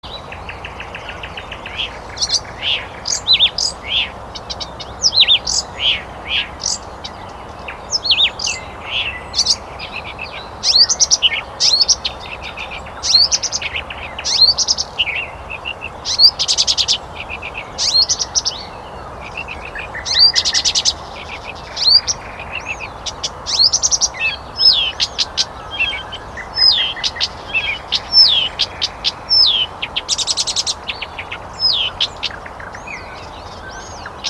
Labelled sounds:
Blyth's Reed Warbler (Acrocephalus dumetorum)
- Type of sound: song
- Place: Cheboksary, gorod Cheboksary, Республика Чувашская - Чувашия, Russian Federation
- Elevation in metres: 190
- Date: 2016-05-23 07:00